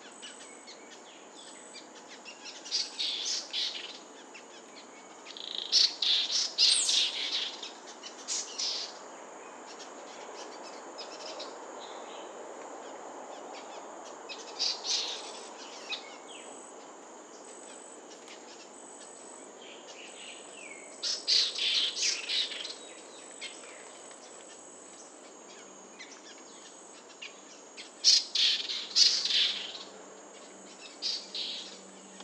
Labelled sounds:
Pin-striped Tit-Babbler (Mixornis gularis)